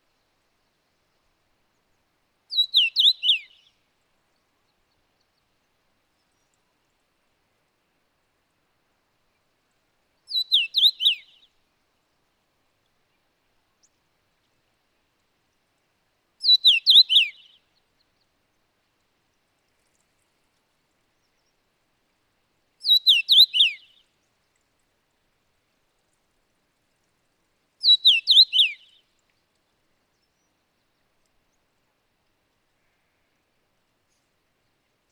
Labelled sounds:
Common Rosefinch (Carpodacus erythrinus)